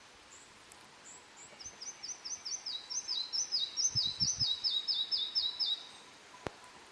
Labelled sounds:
Red-breasted Flycatcher (Ficedula parva)
- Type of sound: song
- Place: Ullstämmaskogens Naturreservat (near Linköping), Linköping Municipality, Östergötlands län, Sweden
- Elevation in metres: 1500
- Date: 2021-06-09 15:30